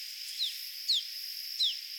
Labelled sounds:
Rufous-winged Sunbird (Cinnyris rufipennis)
- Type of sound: call
- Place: Vikongwa camp and general area, Ndundulu, Udzungwa Mts, Tanzania
- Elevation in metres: 1385
- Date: 2018-11-02 09:38